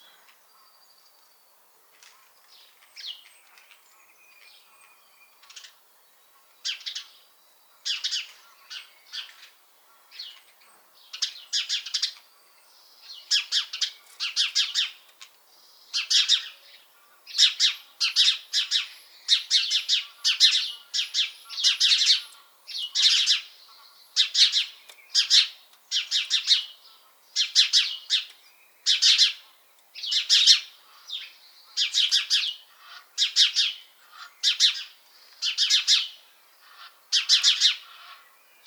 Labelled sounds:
House Sparrow (Passer domesticus)
- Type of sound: song